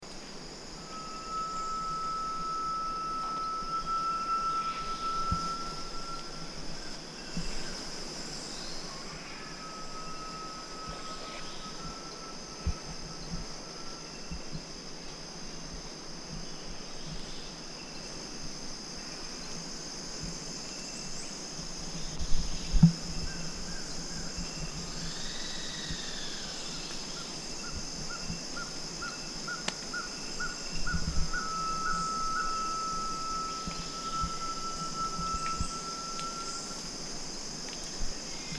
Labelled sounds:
Brazilian Tinamou (Crypturellus strigulosus)
- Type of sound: song
- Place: Ramal Seringal Cachoeira, Xapuri, Acre, Brazil
- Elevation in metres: 260
- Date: 2013-06-25 06:30